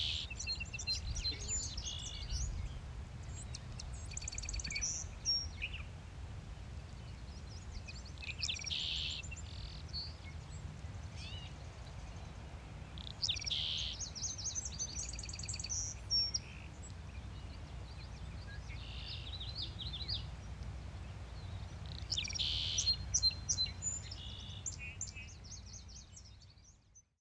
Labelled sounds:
Seaside Sparrow (Ammospiza maritima)
- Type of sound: song